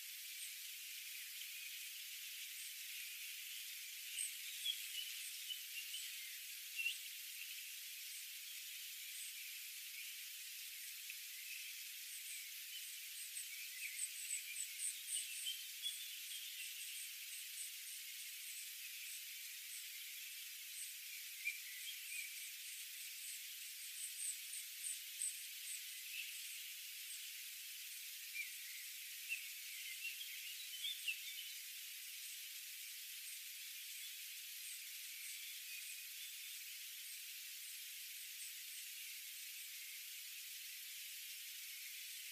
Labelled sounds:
Common Firecrest (Regulus ignicapilla)